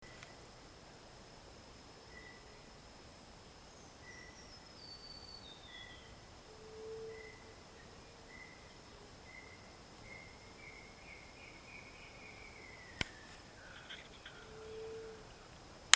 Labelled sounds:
Small-billed Tinamou (Crypturellus parvirostris)
- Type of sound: song
- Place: Capanema, Parana, Brazil
- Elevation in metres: 300
- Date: 2013-09-10 15:00